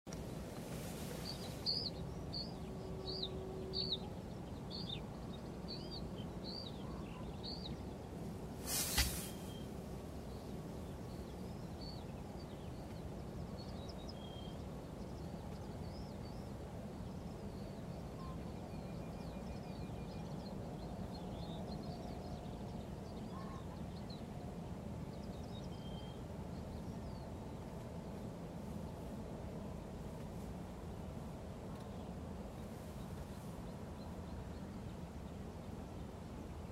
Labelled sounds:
Ortolan Bunting (Emberiza hortulana)
- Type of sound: song
- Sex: male
- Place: Dobřichov, Kolín, Středočeský kraj, Czech Republic
- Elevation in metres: 190
- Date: 2020-04-28 6:55